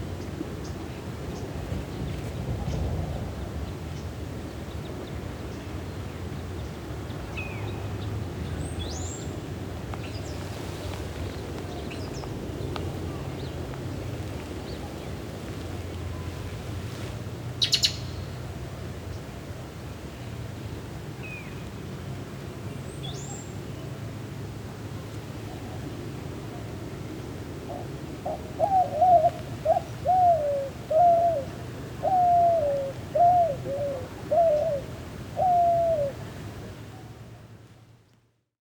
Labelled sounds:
White-winged Dove (Zenaida asiatica)
- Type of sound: song